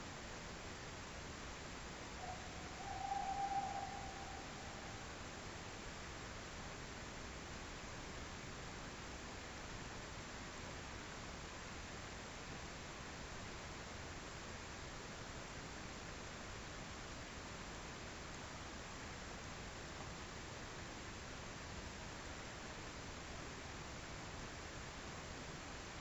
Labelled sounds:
Tawny Owl (Strix aluco)
- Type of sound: song